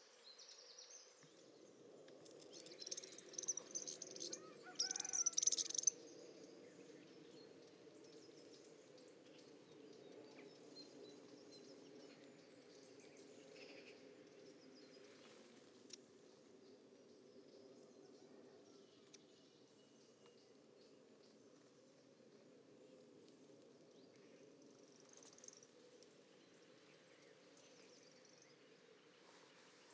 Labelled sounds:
Common Grasshopper Warbler (Locustella naevia)
- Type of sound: subsong